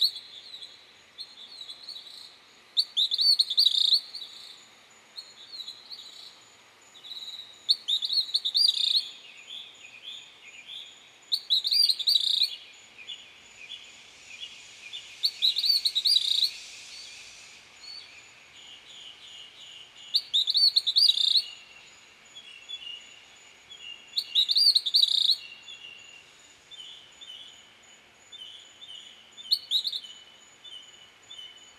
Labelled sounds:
Grey Kingbird (Tyrannus dominicensis)
- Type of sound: dawn song